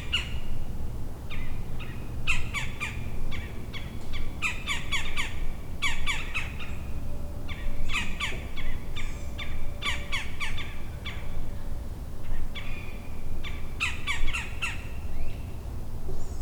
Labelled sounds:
Red-bellied Woodpecker (Melanerpes carolinus)